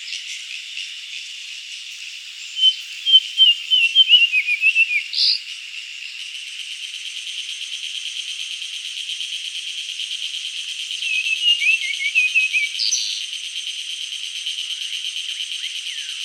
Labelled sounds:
Pale Blue Flycatcher (Cyornis unicolor)
- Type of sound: song